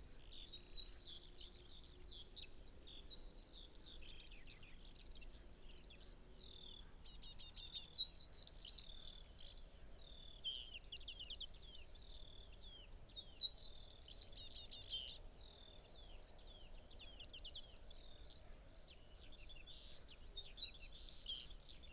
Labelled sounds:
Corn Bunting (Emberiza calandra)
- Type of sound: song